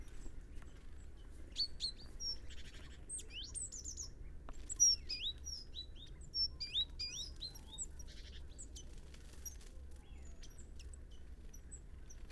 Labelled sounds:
Great Tit (Parus major)
- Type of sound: call
- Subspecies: newtoni
- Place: Caerlaverock WWT, Dumfriesshire, Scotland, United Kingdom
- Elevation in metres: 10
- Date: 2022-01-31 08:39